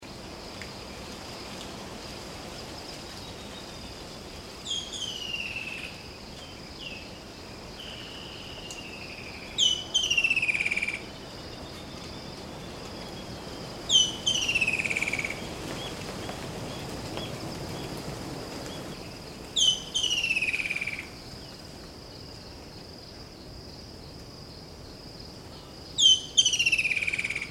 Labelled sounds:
Woodland Kingfisher (Halcyon senegalensis)
- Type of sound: song
- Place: Chiredzi, Masvingo Province, Zimbabwe
- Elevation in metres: 300
- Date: 2019-12-05 04:30